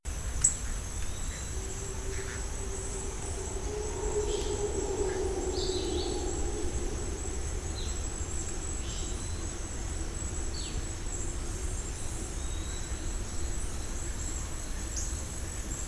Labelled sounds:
Slate-colored Grosbeak (Saltator grossus)
- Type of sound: call, song
- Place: Pipeline Road, Soberania National Park, Panama
- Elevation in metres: 70
- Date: 2017-03-23 09:12
- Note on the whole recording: Contact calls (0:00, 0:17, 0:45, 0:54, 1:00) and quiet songs (0:42, 0:49, 0:54) between two grosbeaks as they foraged